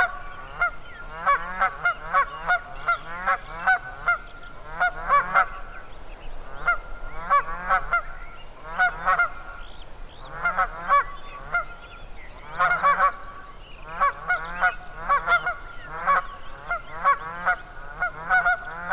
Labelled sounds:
Canada Goose (Branta canadensis)
- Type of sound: call